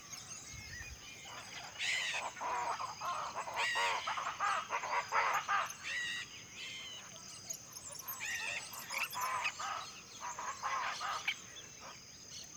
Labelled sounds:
Chaco Chachalaca (Ortalis canicollis)
- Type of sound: song
- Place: Barão de Melgaço, Mato Grosso, Brazil
- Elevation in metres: 130
- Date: 2023-12-07 06:00